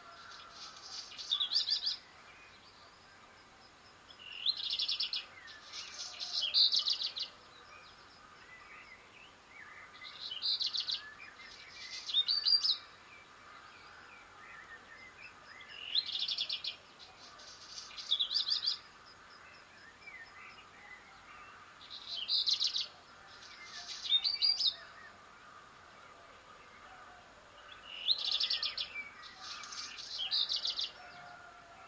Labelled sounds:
Black Redstart (Phoenicurus ochruros)
- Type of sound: song